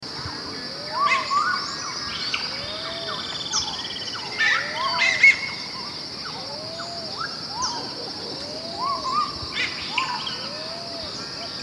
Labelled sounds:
Sumba Green Pigeon (Treron teysmannii)
- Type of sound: call
- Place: Sumba: forest patch in eastern Sumba, Indonesia
- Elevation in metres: 480
- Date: 2012-08-13 07:30
- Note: As with most Treron pigeons, difficult to get a good recording since the calls are "insignficant". On this cut the first, quiet low-pitched mournful whistle starts at about 0.8s from the start